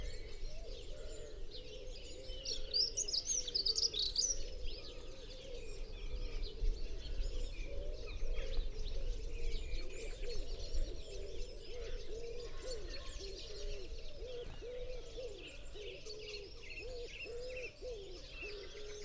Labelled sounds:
Dunnock (Prunella modularis)
- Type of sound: song
- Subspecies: modularis
- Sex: male
- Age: adult
- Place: Ryedale District, (near Helperthorpe), North Yorkshire, England, United Kingdom
- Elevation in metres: 80
- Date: 2021-02-21 07:03
- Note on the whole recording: Dunnock song ... dpa 4060s clipped to twigs to Zoom H5 ... taken from extended recording ... background noise